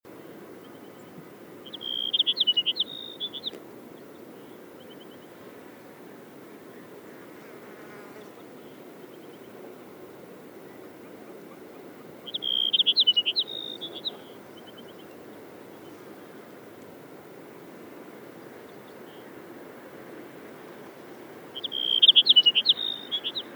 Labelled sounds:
Sagebrush Sparrow (Artemisiospiza nevadensis)
- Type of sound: song
- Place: Vicki Lane, Douglas County, Nevada, United States
- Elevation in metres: 1400
- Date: 2016-05-28 14:14
- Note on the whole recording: song recorded before using playback